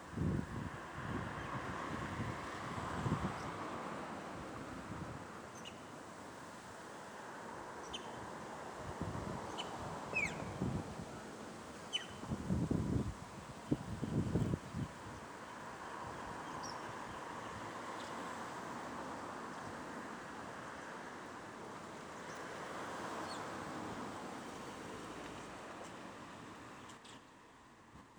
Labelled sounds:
Australasian Figbird (Sphecotheres vieilloti)
- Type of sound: song